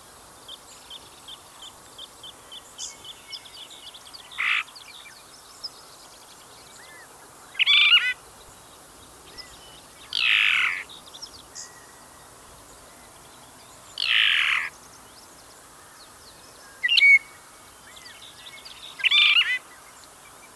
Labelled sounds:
Phainopepla (Phainopepla nitens)